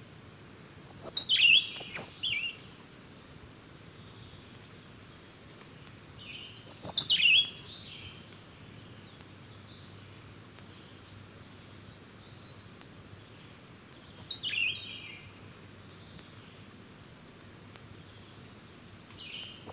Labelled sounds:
Buff-throated Saltator (Saltator maximus)
- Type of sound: song